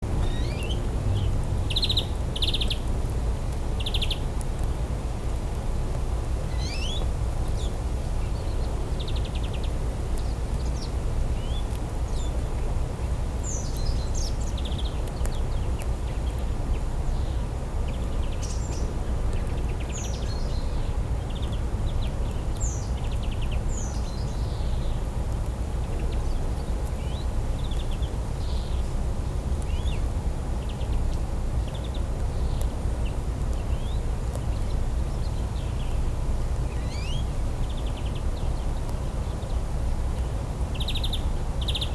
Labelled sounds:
European Greenfinch (Chloris chloris)
- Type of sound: call
- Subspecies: bilkevitchi
- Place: Abchasia, Pizunda, Georgia
- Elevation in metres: 80
- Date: 2014-08-24 11:30